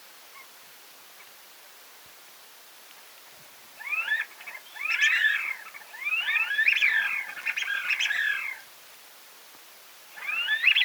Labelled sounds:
Chiloe Wigeon (Mareca sibilatrix)
- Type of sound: song